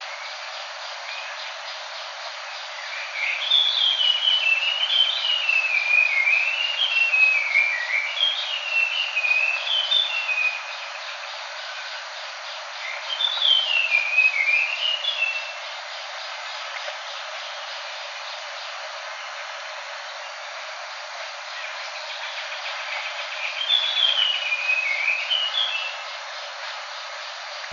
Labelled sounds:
Puff-throated Babbler (Pellorneum ruficeps)
- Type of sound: song
- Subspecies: deignani
- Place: Lao Cai, Vietnam
- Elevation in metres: 160
- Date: 2009-04-09 07:00